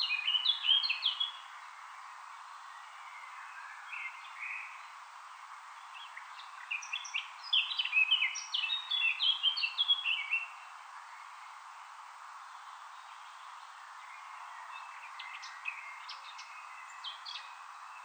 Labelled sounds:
Eurasian Blackcap (Sylvia atricapilla)
- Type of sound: song